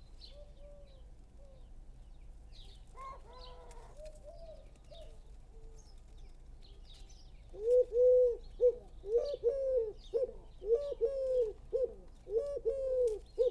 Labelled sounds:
Eurasian Collared Dove (Streptopelia decaocto)